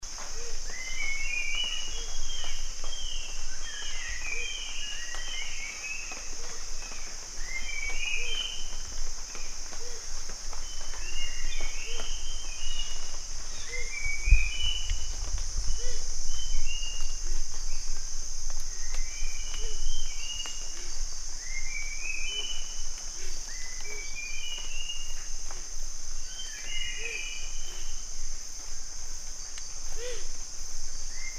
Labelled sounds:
Bay Coucal (Centropus celebensis)
- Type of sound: call
- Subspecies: celebensis
- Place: Togian: hills near Wakai, Indonesia
- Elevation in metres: 90
- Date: 2011-06-20 17:25